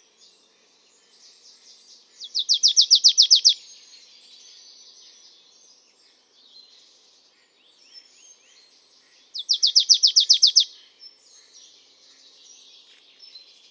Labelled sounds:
Marsh Tit (Poecile palustris)
- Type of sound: song